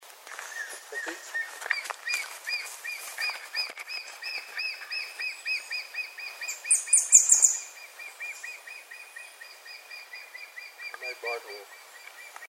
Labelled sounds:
Barred Hawk (Morphnarchus princeps)
- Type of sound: flight call
- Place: Distrito Metropolitano de Quito, Pichincha, Ecuador
- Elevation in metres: 1300
- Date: 2012-12-29 12:30
- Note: Two individuals calling while flying overhead